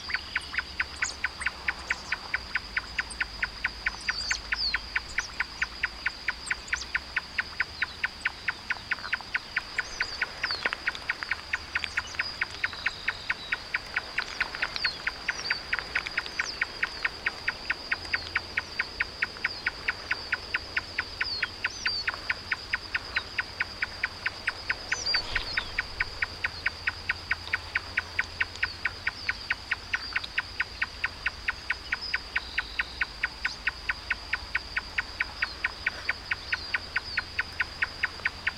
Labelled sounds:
Marsh Tapaculo (Scytalopus iraiensis)
- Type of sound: song